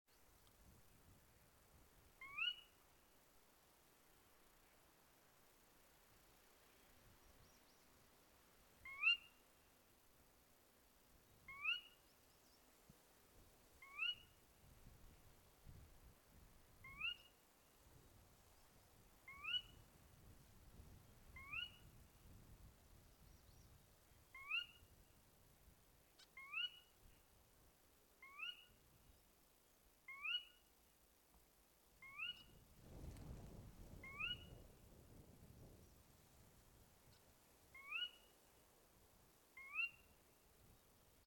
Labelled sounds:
Sora (Porzana carolina)
- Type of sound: call
- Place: Sackville, Westmorland County, New Brunswick, Canada
- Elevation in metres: 0
- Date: 2017-06-01 16:00